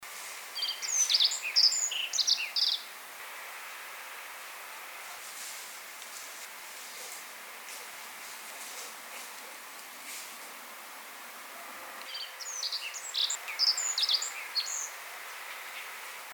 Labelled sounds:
Meadow Bunting (Emberiza cioides)
- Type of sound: song
- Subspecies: cioides
- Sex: female
- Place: Ulaanbaatar, Bayanzurkh, Ulaanbaatar, Mongolia
- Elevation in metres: 1300
- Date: 2018-06-05 09:20